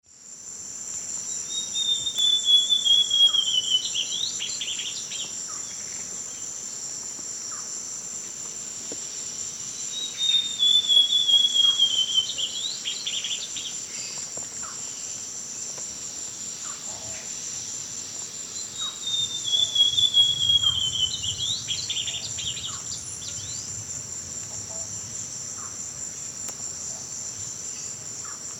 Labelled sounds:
Amazonian Grosbeak (Cyanoloxia rothschildii)
- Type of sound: song
- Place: Pastaza: 7 road km W Canelos, Ecuador
- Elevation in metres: 700
- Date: 1996-09-09 13:30